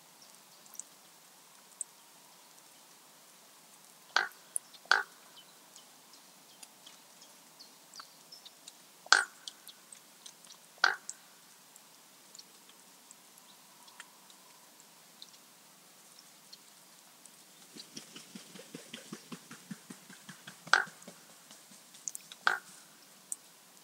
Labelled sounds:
Northern Raven (Corvus corax)
- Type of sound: call